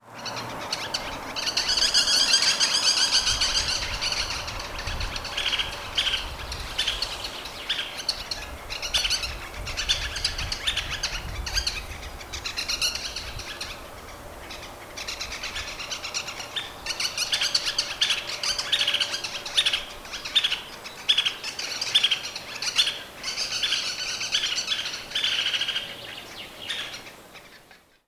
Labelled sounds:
White-backed Woodpecker (Dendrocopos leucotos)
- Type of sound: call
- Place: Päkste, Haaslava Parish, Tartu County, Estonia
- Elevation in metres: 50
- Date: 2013-04-21 16:30